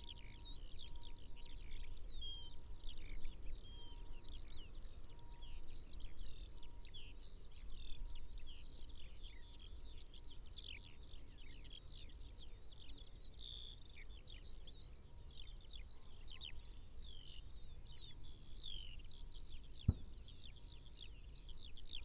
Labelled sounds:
Eurasian Skylark (Alauda arvensis)
- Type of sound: song